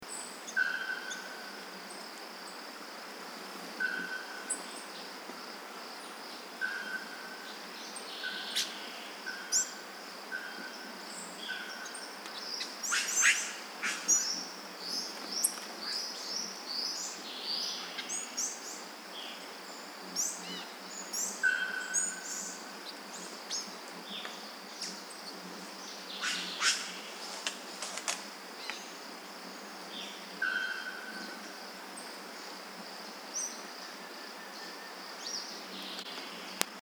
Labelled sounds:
Bare-throated Bellbird (Procnias nudicollis)
- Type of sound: song
- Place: Reserva Ecológica dos Petroleiros, Tinguá, Nova Iguaçu, RJ, Brazil
- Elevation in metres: 100
- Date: 2020-08-04 08:00